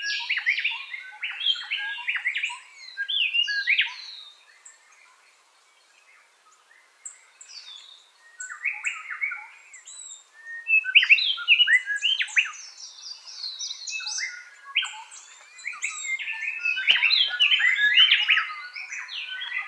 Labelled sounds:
Whiskered Wren (Pheugopedius mystacalis)
- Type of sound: song